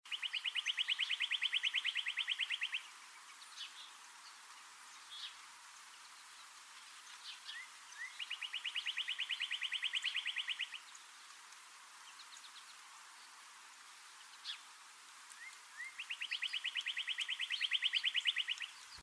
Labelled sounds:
Northern Cardinal (Cardinalis cardinalis)
- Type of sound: call
- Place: Silverbrook, Rochester Hills, Oakland County, Michigan, United States
- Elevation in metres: 300
- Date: 2016-04-09 16:00